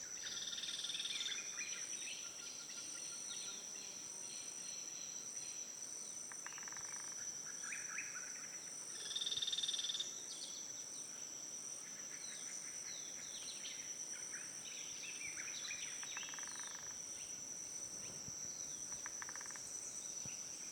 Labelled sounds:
Gabon Woodpecker (Dendropicos gabonensis)
- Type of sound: call, drumming
- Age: adult
- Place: Djomo, Bayanga, Sangha-Mbare, Central African Republic
- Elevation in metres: 380
- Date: 2021-01-16 09:30